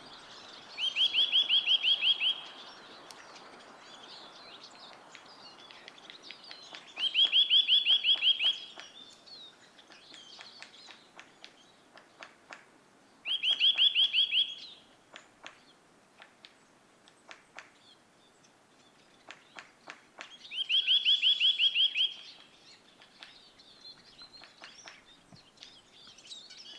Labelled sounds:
Eurasian Nuthatch (Sitta europaea)
- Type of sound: song